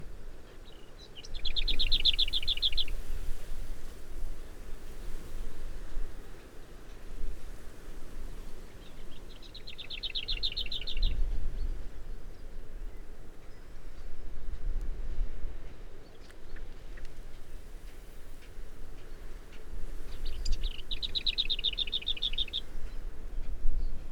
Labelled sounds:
Lesser Whitethroat (Curruca curruca)
- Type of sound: song
- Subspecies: curruca
- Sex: male
- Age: adult
- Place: Ryedale District, (near West Lutton), North Yorkshire, England, United Kingdom
- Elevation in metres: 90
- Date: 2020-05-24 07:29